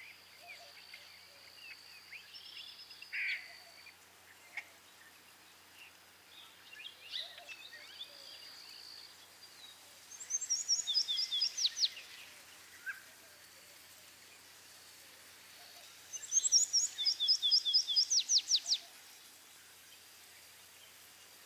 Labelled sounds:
Morelet's Seedeater (Sporophila morelleti)
- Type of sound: song